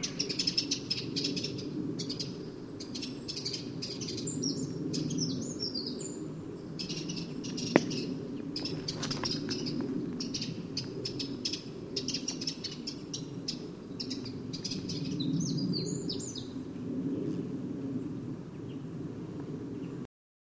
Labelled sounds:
Eurasian Wren (Troglodytes troglodytes)
- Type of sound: call